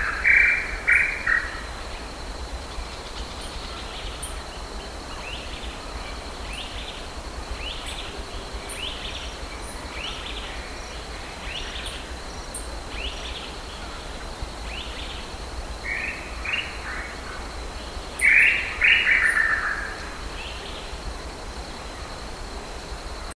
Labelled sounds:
Tataupa Tinamou (Crypturellus tataupa)
- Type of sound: song